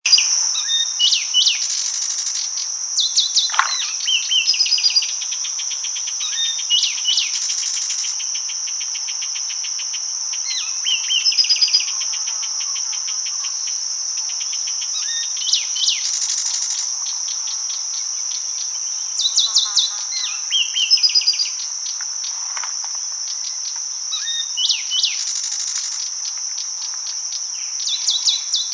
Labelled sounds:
Zapata Wren (Ferminia cerverai)
- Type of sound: song
- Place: La Turba, Cienaga Zapata, Matanzas, Cuba
- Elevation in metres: 15
- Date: 2011-04-03 09:00